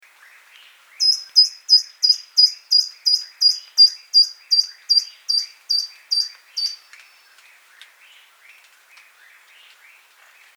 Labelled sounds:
Chestnut-naped Antpitta (Grallaria nuchalis)
- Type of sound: call
- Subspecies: nuchalis
- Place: Tapichalaca NR, Zamora Chinchipe, Ecuador
- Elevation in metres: 2600
- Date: 2018-03-30